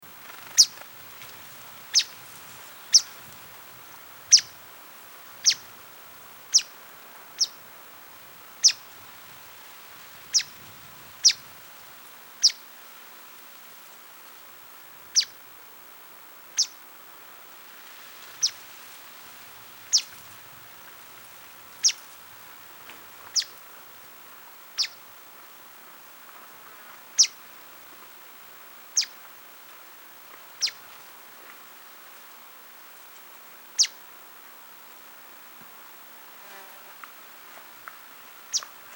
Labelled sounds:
Volcano Junco (Junco vulcani)
- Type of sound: call
- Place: Antenna road, Cerro de la Muerte, San José, Costa Rica
- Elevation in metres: 3500
- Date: 2019-02-14